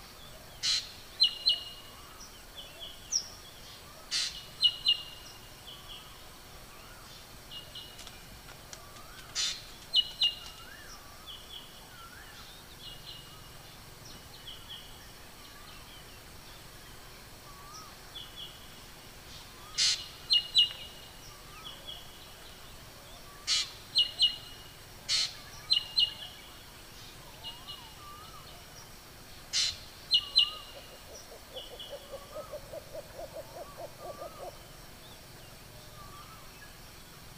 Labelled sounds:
Black Drongo (Dicrurus macrocercus)
- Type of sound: call